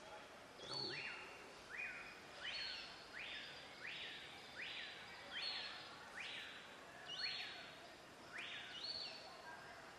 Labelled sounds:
Screaming Piha (Lipaugus vociferans)
- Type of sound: call
- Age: adult
- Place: Núcleo da VALE - Carajás, Parauapebas-PA, Pará, Brazil
- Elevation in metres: 650
- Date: 2023-09-06 11:11
- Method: in the hand